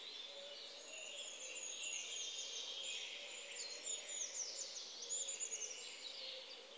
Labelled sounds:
Eurasian Treecreeper (Certhia familiaris)
- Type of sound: song
- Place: Stolowe Mts. NP, Kudowa-Zdrój, kłodzki, Województwo dolnośląskie, Poland
- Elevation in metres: 750
- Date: 2022-06-24 05:10